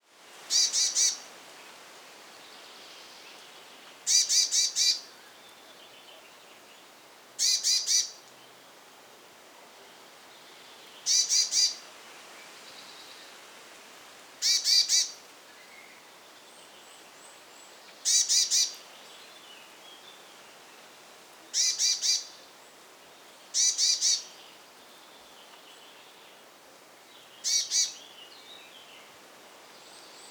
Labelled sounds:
Eurasian Blue Tit (Cyanistes caeruleus)
- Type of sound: call
- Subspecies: caeruleus
- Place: Andon, Alpes-Maritimes, Provence-Alpes-Côte d'Azur, France
- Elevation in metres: 1100
- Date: 2016-05-28 10:45